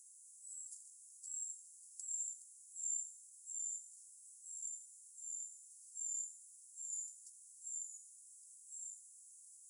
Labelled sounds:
Eurasian Treecreeper (Certhia familiaris)
- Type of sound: call
- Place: Siebentischwald, Augsburg, Bavarian Swabia, Bavaria, Germany
- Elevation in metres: 500
- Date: 2014-11-03 16:30
- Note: in mixed forest at the edge of a large non-aggriculturaly-used-meadow --- sound was trapped